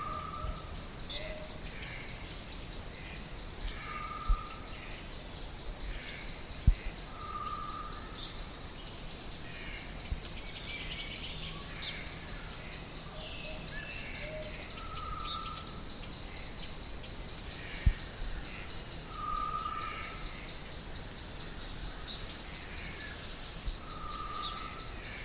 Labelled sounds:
Solitary Tinamou (Tinamus solitarius)
- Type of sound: song